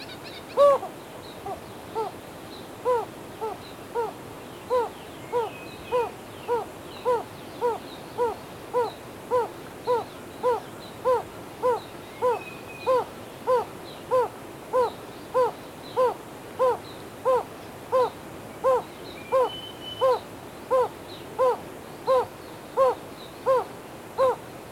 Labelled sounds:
Jocotoco Antpitta (Grallaria ridgelyi)